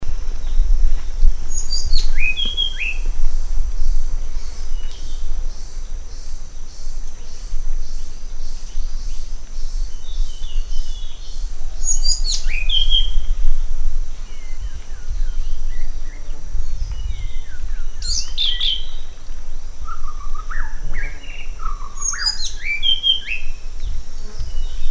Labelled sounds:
Blue-throated Blue Flycatcher (Cyornis rubeculoides)
- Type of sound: song
- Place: Digboi Oilfields, Assam, India
- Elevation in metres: 240
- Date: 2011-04-09 08:10